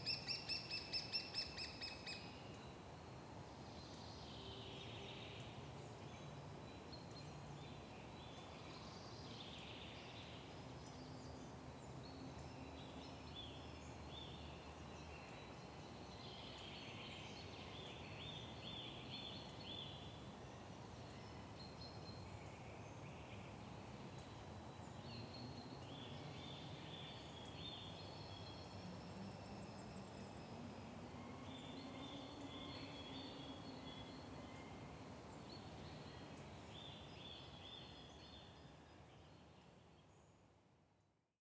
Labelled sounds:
Lesser Spotted Woodpecker (Dryobates minor)
- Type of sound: song